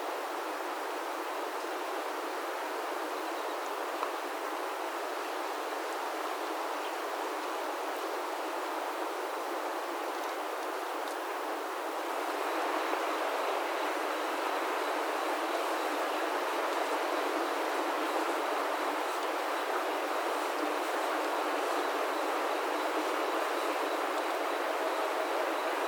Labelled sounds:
Whiskered Screech Owl (Megascops trichopsis)